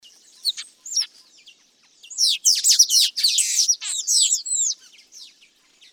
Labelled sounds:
Southern Brown-throated Weaver (Ploceus xanthopterus)
- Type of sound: song
- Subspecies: marleyi
- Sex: male
- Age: adult
- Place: Eastern Shores, St Lucia Wetland Park, KwaZulu-Natal, South Africa
- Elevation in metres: 100
- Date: 2021-01-08 06:30